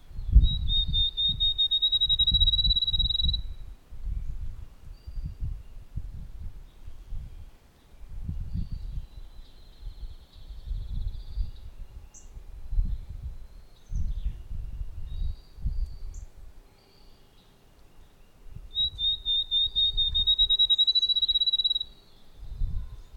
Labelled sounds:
Field Sparrow (Spizella pusilla)
- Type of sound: song